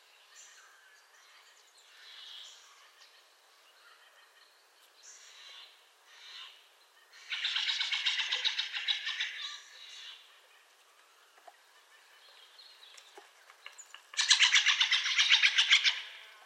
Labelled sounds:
Steller's Jay (Cyanocitta stelleri)
- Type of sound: call